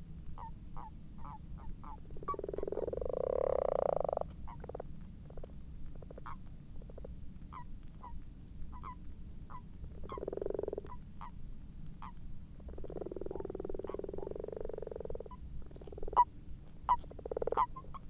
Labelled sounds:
Common Toad (Bufo bufo)
- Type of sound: advertisement call